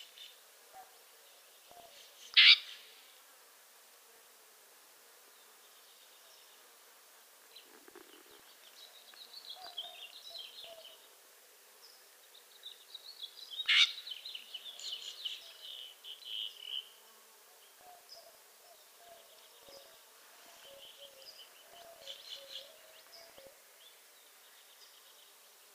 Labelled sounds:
Hooded Oriole (Icterus cucullatus)
- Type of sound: call
- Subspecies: trochiloides
- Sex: male
- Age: adult
- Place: San Zacarias, S of San Ignacio, Baja California Sur, Mexico
- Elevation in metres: 100
- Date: 2021-04-24 09:49
- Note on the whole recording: adult male calling while foraging 5 m up in an acacia/mesquite